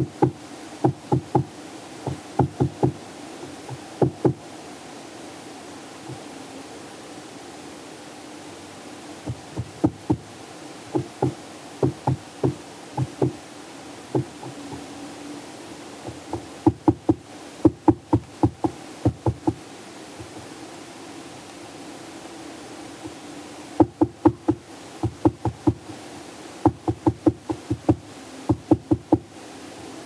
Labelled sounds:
Black Woodpecker (Dryocopus martius)
- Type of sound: drumming